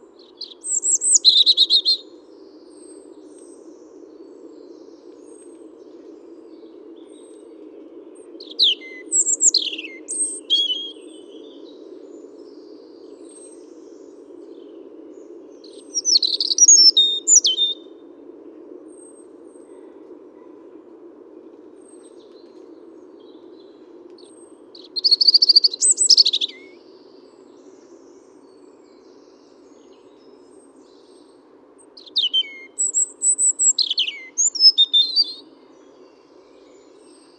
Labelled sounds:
European Robin (Erithacus rubecula)
- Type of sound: song